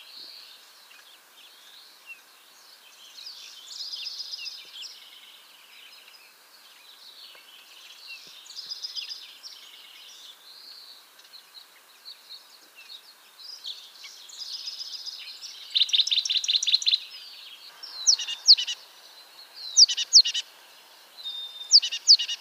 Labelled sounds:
Oak Titmouse (Baeolophus inornatus)